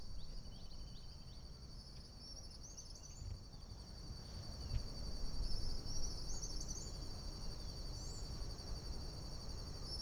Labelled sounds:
Tropical Kingbird (Tyrannus melancholicus)
- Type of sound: song
- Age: adult
- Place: Colón, Departamento Colón, Entre Ríos, Argentina
- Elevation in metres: 10
- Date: 2020-03-24 09:00